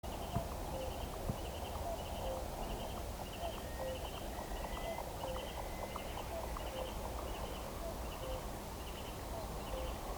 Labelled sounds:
Jack Snipe (Lymnocryptes minimus)
- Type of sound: song
- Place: Purovsky District, Yamalo-Nenetskiy, Russian Federation
- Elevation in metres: 110
- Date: 2018-06-09 18:30